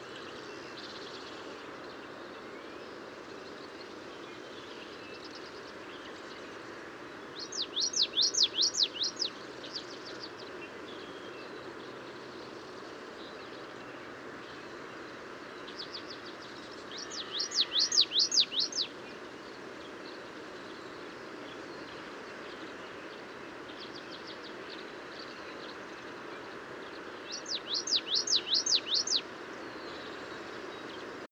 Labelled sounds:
Common Yellowthroat (Geothlypis trichas)
- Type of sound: song